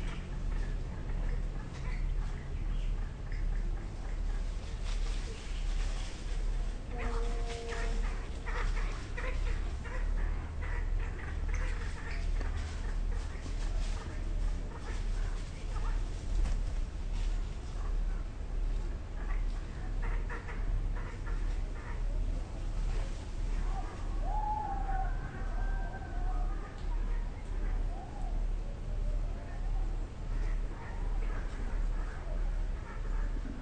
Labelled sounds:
Kalij Pheasant (Lophura leucomelanos)
- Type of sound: call